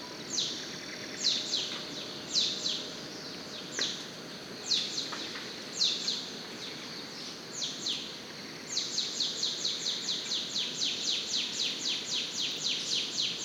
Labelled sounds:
Mountain Bulbul (Ixos mcclellandii)
- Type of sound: call